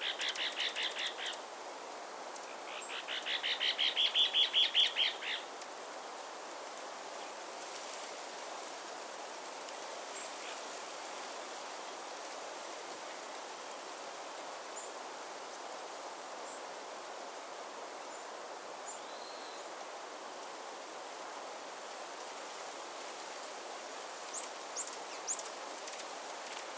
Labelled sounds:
Thick-billed Miner (Geositta crassirostris)
- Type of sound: song